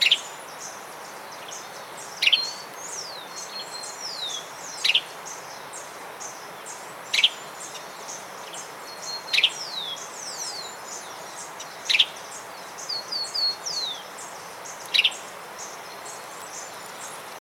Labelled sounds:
Flame-colored Tanager (Piranga bidentata)
- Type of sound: call